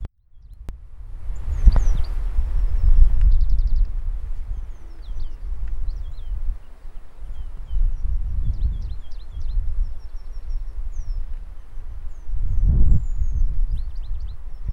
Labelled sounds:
Eurasian Penduline Tit (Remiz pendulinus)
- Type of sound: song
- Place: Gmina Osieczna (near Świerczyna), leszczyński, wielkopolskie, Poland
- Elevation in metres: 70
- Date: 2017-04-17 10:00